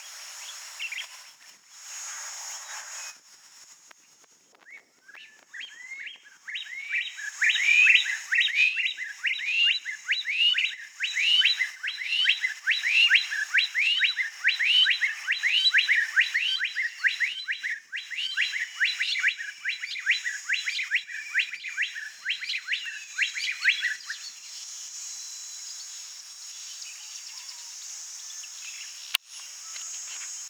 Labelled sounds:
Stone Partridge (Ptilopachus petrosus)
- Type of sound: call